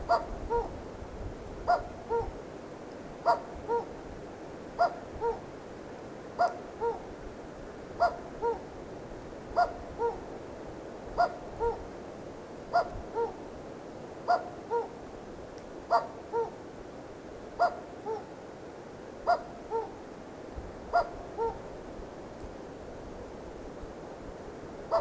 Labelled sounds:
Common Cuckoo (Cuculus canorus)
- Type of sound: song